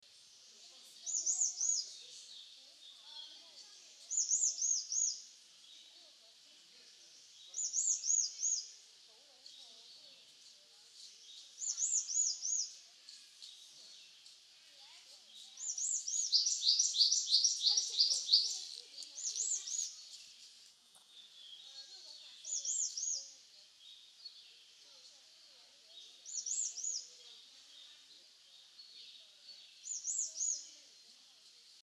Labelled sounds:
Grey-chinned Minivet (Pericrocotus solaris)
- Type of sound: call
- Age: adult
- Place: 虎跑 (near Hang Zhou Shi), Zhe Jiang Sheng, China
- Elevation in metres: 90
- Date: 2021-04-16 12:09